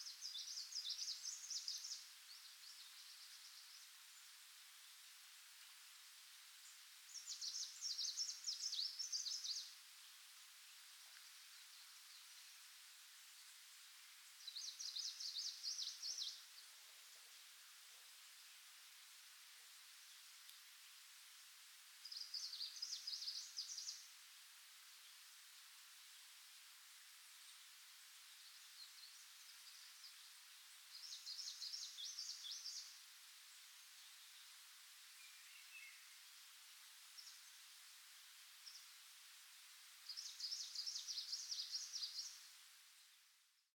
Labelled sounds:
Greenish Warbler (Phylloscopus trochiloides)
- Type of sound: song